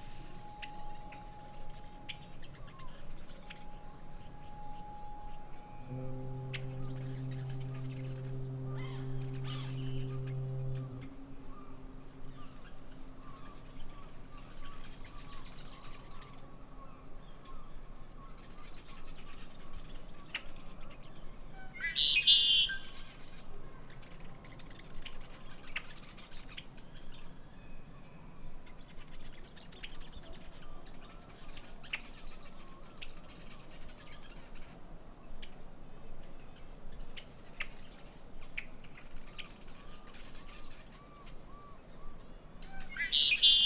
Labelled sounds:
Red-winged Blackbird (Agelaius phoeniceus)